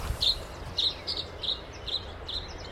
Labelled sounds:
Tree Swallow (Tachycineta bicolor)
- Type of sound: call
- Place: Pelee (near Leamington), Essex County, Ontario, Canada
- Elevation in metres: 180
- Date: 2019-05-17 5:29